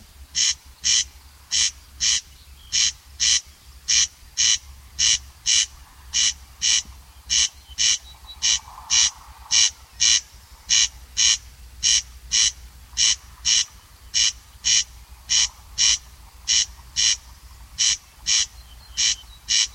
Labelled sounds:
Corn Crake (Crex crex)
- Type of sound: song